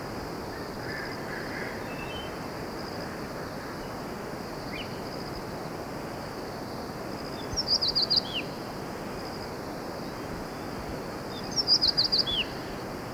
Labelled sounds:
Grey Bush Chat (Saxicola ferreus)
- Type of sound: song
- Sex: male
- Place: Mount Lang Bian, Vietnam
- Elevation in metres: 1800
- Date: 2000-04-24